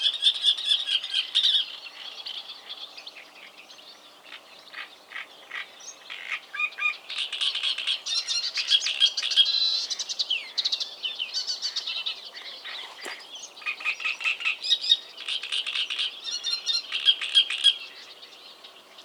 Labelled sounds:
Great Reed Warbler (Acrocephalus arundinaceus)
- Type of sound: song